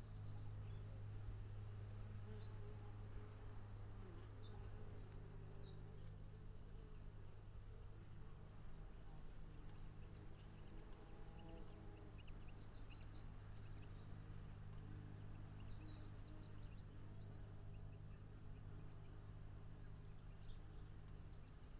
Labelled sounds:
Eurasian Wren (Troglodytes troglodytes)
- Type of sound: subsong